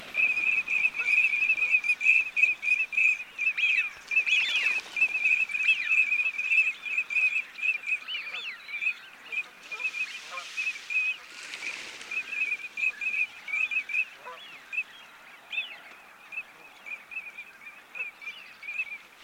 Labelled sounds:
Eurasian Teal (Anas crecca)
- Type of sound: call
- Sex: female, male
- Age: adult
- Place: Exminster, Devon, England, United Kingdom
- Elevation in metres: 0
- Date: 2019-12-25 07:38
- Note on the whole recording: Recorded on a beautiful, clear Christmas morning on RSPB Exminster Marshes. Recorded with an Olympus LS-12 and Sennheiser ME66 handheld. EQ adjusted below 2000 Hz to remove distant road noise. Teal are both taking off and landing on flooded pasture. Male calls open the track. Females call at 0:20 and 0:50